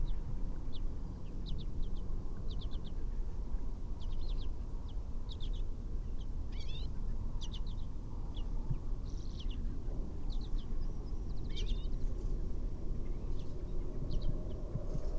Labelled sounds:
Lesser Redpoll (Acanthis cabaret)
- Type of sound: flight call
- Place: Longford, Longford, County Longford, Ireland
- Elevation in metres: 50
- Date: 2021-11-23 11:00